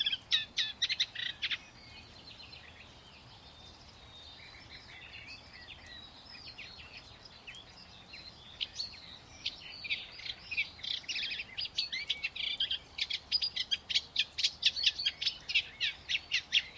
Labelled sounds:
Eurasian Reed Warbler (Acrocephalus scirpaceus)
- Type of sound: song